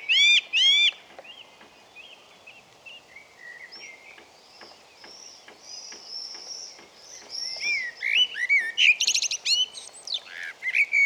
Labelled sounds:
Common Blackbird (Turdus merula)
- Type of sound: song